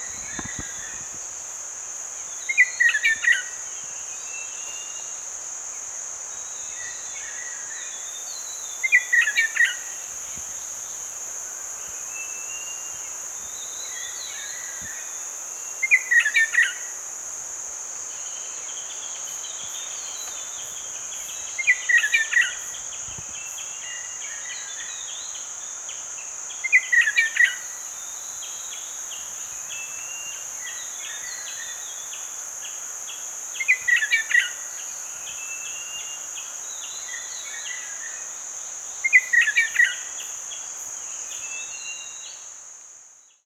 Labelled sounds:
Grey-chested Babbler (Kakamega poliothorax)
- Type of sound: song